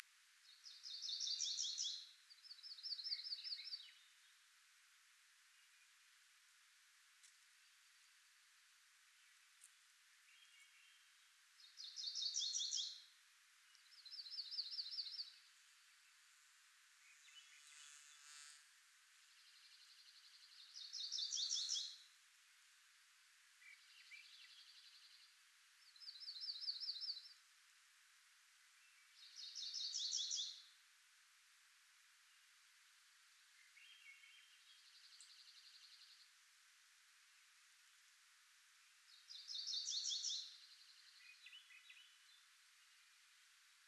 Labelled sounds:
MacGillivray's Warbler (Geothlypis tolmiei)
- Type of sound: song
- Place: Conrad, Yukon, Canada
- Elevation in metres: 700
- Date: 2021-06-29 08:45